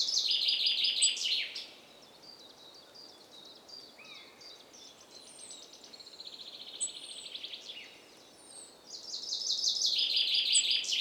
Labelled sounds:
Common Chaffinch (Fringilla coelebs)
- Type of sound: song